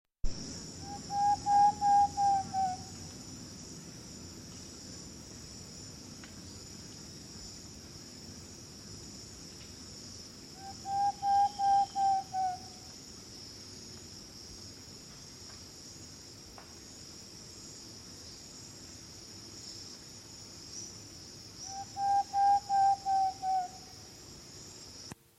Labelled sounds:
Thrush-like Antpitta (Myrmothera campanisona)
- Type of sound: song
- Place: Allpahuayo-Mishana Reserve, Loreto, Peru
- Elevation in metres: 100
- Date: 2006-02-13